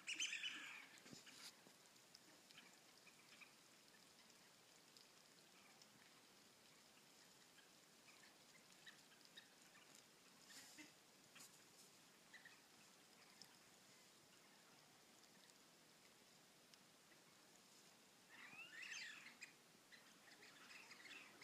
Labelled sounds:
Chiloe Wigeon (Mareca sibilatrix)
- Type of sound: call